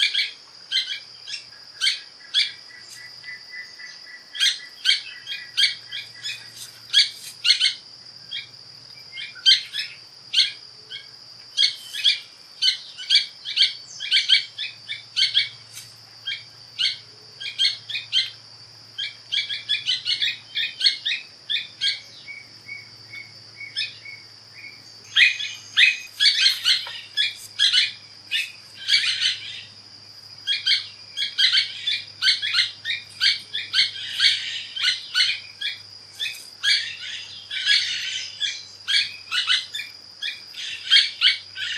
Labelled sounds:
Rusty-backed Spinetail (Cranioleuca vulpina)